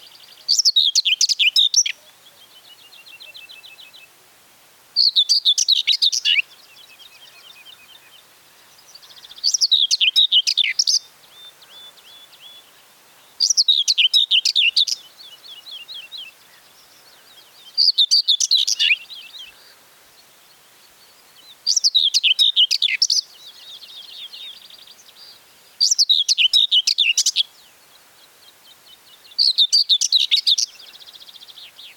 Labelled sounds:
Common Whitethroat (Curruca communis)
- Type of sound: song
- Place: De Zoom - Kalmthoutse Heide (near Kalmthout), Antwerpen, Vlaanderen, Belgium
- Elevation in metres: 30
- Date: 2019-05-25 00:00